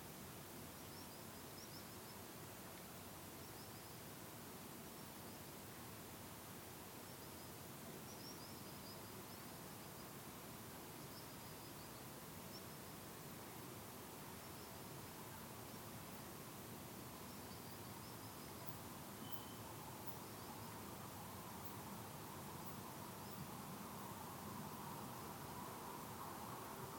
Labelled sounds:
Common Sandpiper (Actitis hypoleucos)
- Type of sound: nocturnal flight call
- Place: Kalmthout, Antwerpen, Vlaanderen, Belgium
- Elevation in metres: 20
- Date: 2020-08-24 02:00